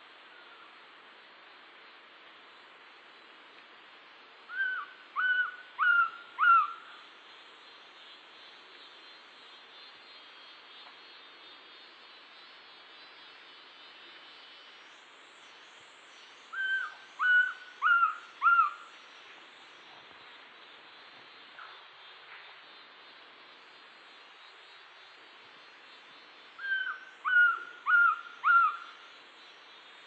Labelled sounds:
Black-throated Trogon (Trogon rufus)
- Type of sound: song